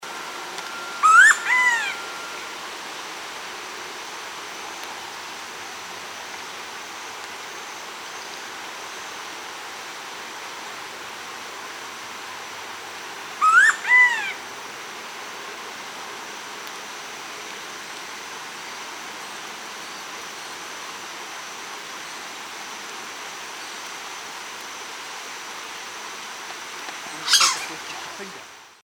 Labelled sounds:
Scaly-breasted Woodpecker (Celeus grammicus)
- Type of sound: call, song
- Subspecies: subcervinus
- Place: Serra dos Carajás. Águas Claras, Brazil
- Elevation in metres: 500
- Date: 2002-01-30 13:26